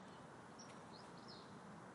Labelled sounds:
Willow Flycatcher (Empidonax traillii)
- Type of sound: song
- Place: Stanley Park, Vancouver, British Columbia, Canada
- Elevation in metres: 10
- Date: 2019-06-20 07:45
- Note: This recording was shortened substantially from its original length. The bird was vocalizing in some marshy vegetation near Stanley Park's Lost Lagoon, though I can't for the life of me remember how high up it was